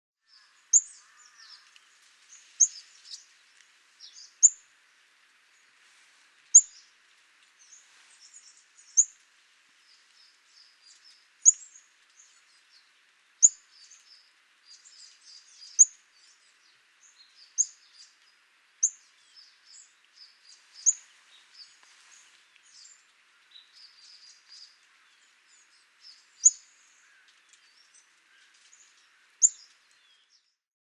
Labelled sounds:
Ashy-throated Warbler (Phylloscopus maculipennis)
- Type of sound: call
- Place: Chopta, Kedarnath NP, Uttarakhand, India
- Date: 2019-04-18 06:30